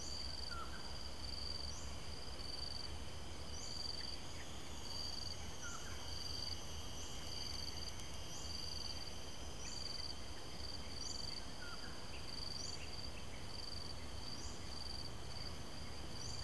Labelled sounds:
Loxoblemmus parabolicus
- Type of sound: calling song
- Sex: male
- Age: adult
- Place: Botanic Gardens, Singapore
- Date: 1993-03-01
- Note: Filename: 0594_2lo.wav; light: light; tape no.: SO1/93; filter: cut below 500 Hz; Tiere im Schatten?